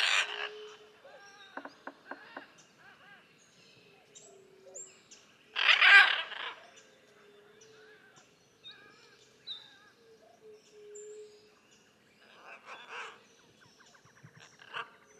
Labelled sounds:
Military Macaw (Ara militaris)
- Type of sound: call